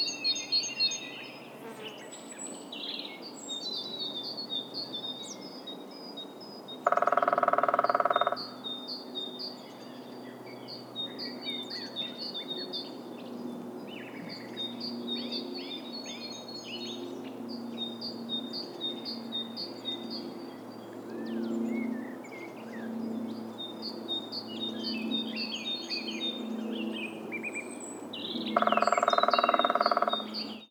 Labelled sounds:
Grey-headed Woodpecker (Picus canus)
- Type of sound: drumming